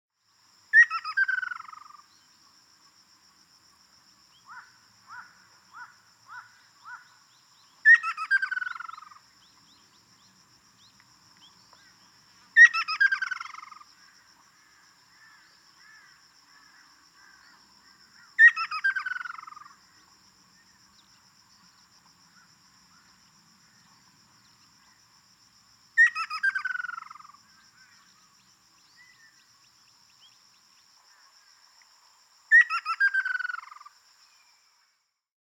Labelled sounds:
Ruddy Kingfisher (Halcyon coromanda)